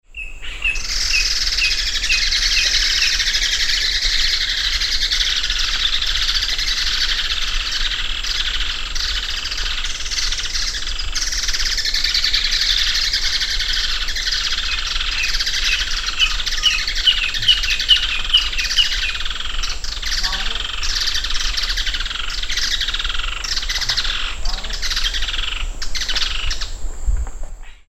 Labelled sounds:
Plain Softtail (Thripophaga fusciceps)
- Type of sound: song
- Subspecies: dimorpha
- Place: Pilcopata Area, Manu Road, Cusco, Peru
- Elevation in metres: 700
- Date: 2009-06-05 13:15
- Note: After playback. 6 birds present (how many vocalising?)